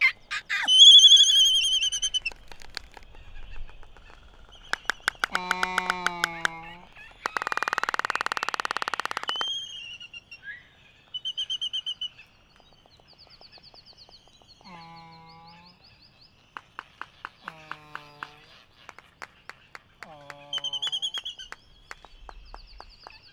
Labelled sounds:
Laysan Albatross (Phoebastria immutabilis)